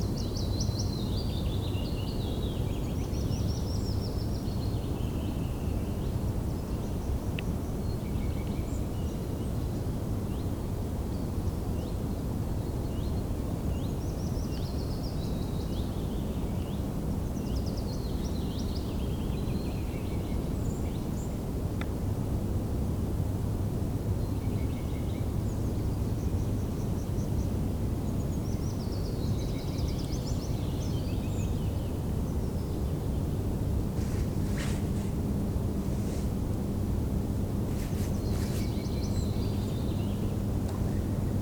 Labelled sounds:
Tree Pipit (Anthus trivialis)
- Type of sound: song